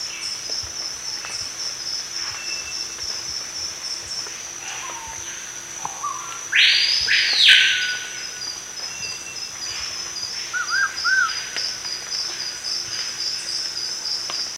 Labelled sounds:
Collared Trogon (Trogon collaris)